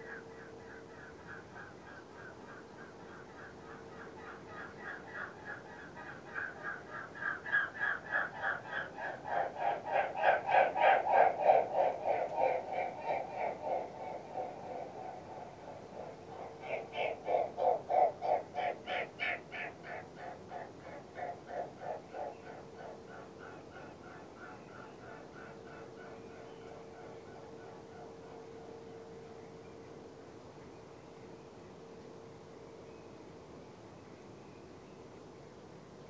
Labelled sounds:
Mute Swan (Cygnus olor)
- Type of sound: wingbeats